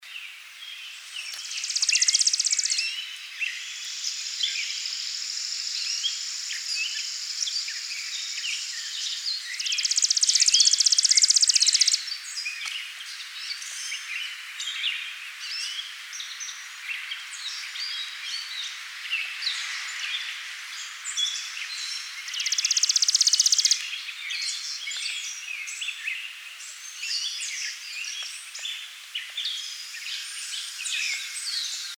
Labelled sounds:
Chipping Sparrow (Spizella passerina)
- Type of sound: song
- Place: W Lancaster, Lancaster Co., Pennsylvania, United States
- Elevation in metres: 130
- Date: 2012-05-09 08:55
- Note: Natural song from a bird on the ground in suburban neighborhood. Very fast-paced trill. Probably in response to another bird in background